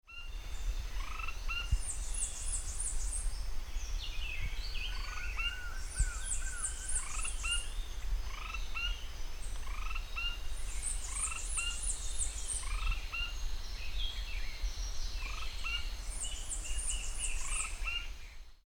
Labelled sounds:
Chestnut-throated Spinetail (Synallaxis cherriei)
- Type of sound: song
- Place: Quebrada Mishquiyacu, Moyobamba, San Martin, Peru
- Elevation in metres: 950
- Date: 2008-10-29 08:00